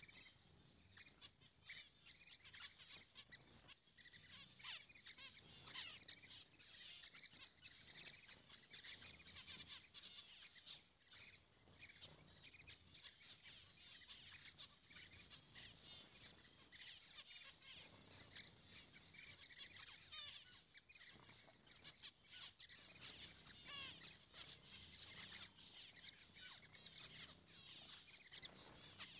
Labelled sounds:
Painted Finch (Emblema pictum)